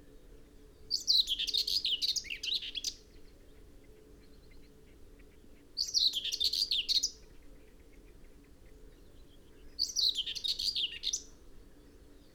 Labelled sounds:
Common Whitethroat (Curruca communis)
- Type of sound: song